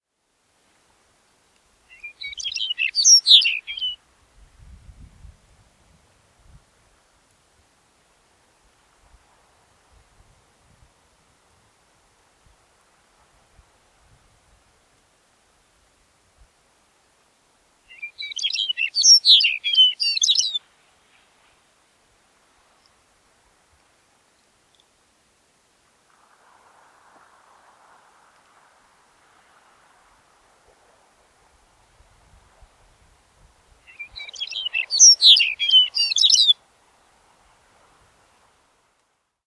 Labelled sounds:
Lapland Longspur (Calcarius lapponicus)
- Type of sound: song
- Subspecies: alascensis
- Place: United States St. Paul Island, Alaska, United States
- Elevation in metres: 5
- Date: 2012-07-07 18:52